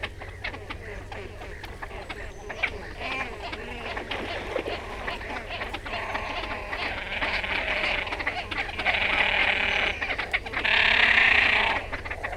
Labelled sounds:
Great Crested Grebe (Podiceps cristatus)
- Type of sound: song